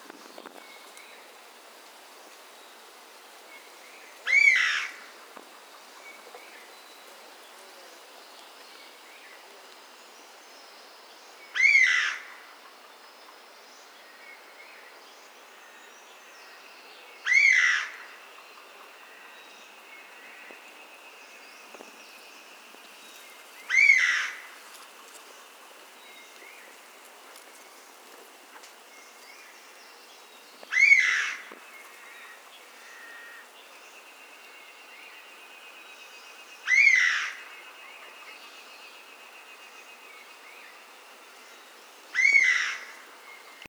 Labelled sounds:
Chinese Bamboo Partridge (Bambusicola thoracicus)